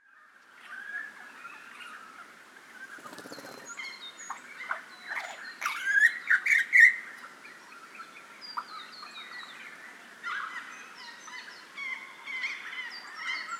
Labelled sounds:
Spiny-cheeked Honeyeater (Acanthagenys rufogularis)
- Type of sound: call, song
- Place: Gilgai Wetland, Pilliga, New South Wales, Australia
- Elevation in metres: 220
- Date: 2020-06-28 07:30